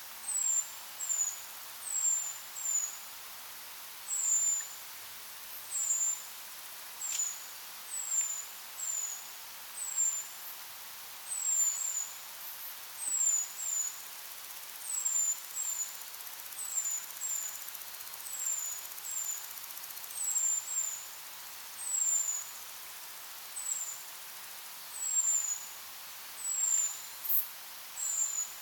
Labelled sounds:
Spotted Flycatcher (Muscicapa striata)
- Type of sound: alarm call